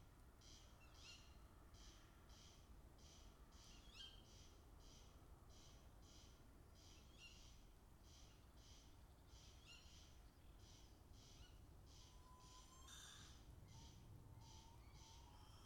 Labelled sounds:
Tawny Owl (Strix aluco)